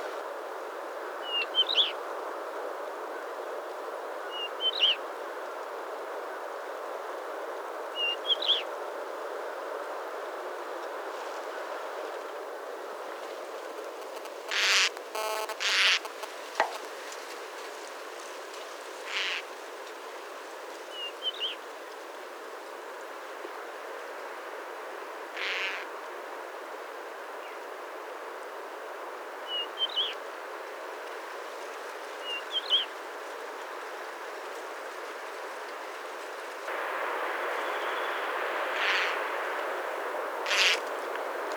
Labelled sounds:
Chestnut-bellied Rock Thrush (Monticola rufiventris)